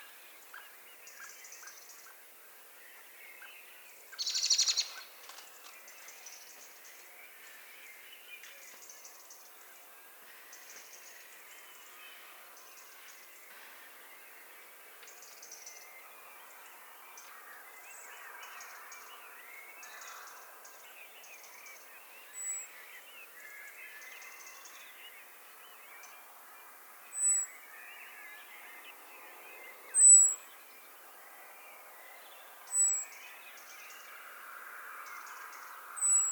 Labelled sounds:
Common Blackbird (Turdus merula)